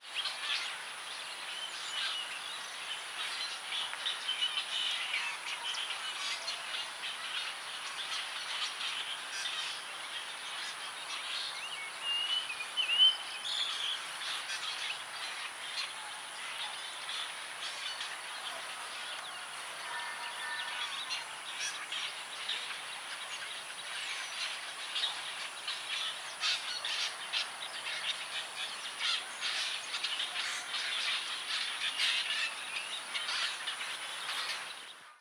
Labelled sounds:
Black Drongo (Dicrurus macrocercus)
- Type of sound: call
- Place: That Luang lake & fields, Vientiane Prefecture, Laos
- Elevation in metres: 170
- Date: 2022-04-01 07:45